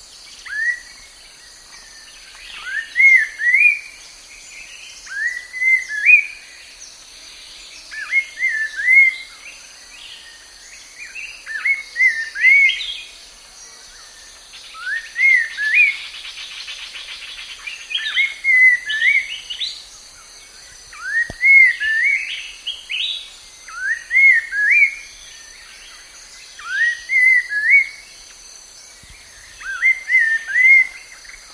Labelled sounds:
Abbott's Babbler (Malacocincla abbotti)
- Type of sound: song